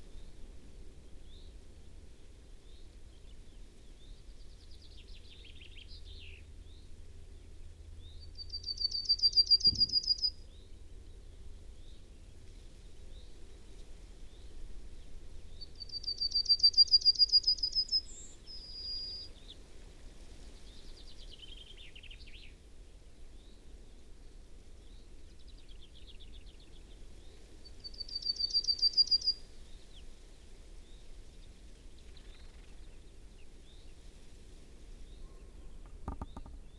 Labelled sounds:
Yellowhammer (Emberiza citrinella)
- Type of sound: song